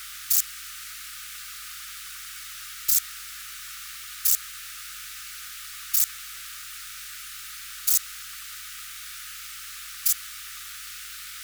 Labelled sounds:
Maquis Bush-cricket (Rhacocleis silvestrii)
- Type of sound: calling song